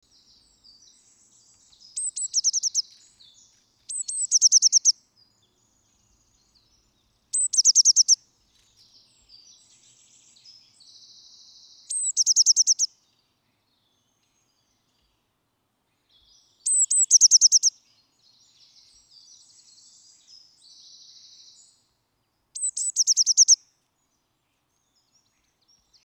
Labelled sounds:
Eurasian Blue Tit (Cyanistes caeruleus)
- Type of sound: song
- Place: Forêt Domaniale de Rambouillet (near Saint-Léger-en-Yvelines), Yvelines, Île-de-France, France
- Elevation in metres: 160
- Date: 1993-03-12 09:00